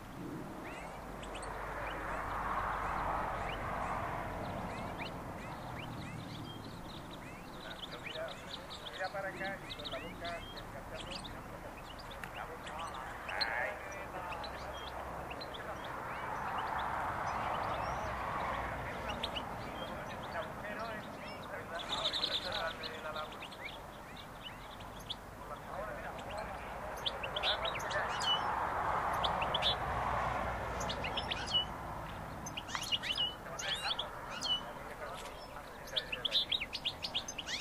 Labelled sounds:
European Goldfinch (Carduelis carduelis)